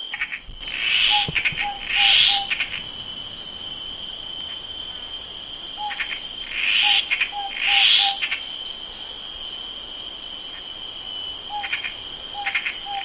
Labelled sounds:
Fluffy-backed Tit-Babbler (Macronus ptilosus)